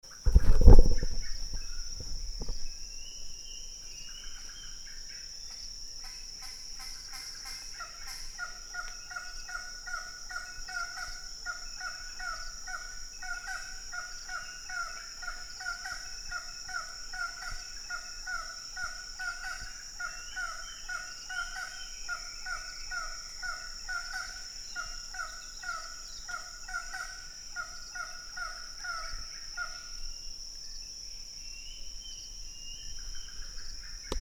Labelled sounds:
Plumed Guineafowl (Guttera plumifera)
- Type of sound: call
- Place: Bayanga, Sangha-Mbare, Central African Republic
- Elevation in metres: 380
- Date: 2017-08-19 08:00
- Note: In Rain forest at Sangha Lodge